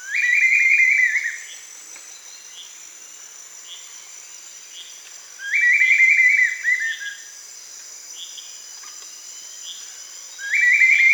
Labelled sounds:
Bright-rumped Attila (Attila spadiceus)
- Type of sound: call